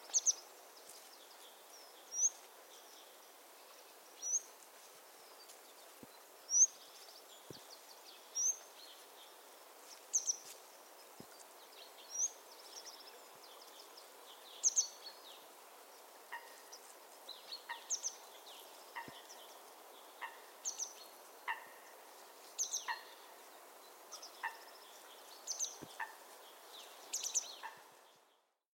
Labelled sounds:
Grey Wagtail (Motacilla cinerea)